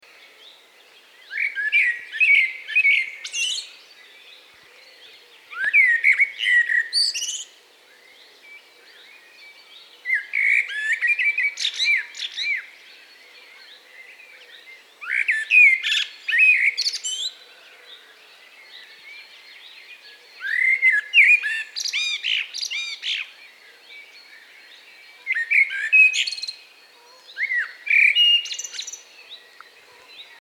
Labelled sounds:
Common Blackbird (Turdus merula)
- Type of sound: song
- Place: Dwingelderveld, Drenthe, Netherlands
- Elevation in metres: 5
- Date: 2009-04-07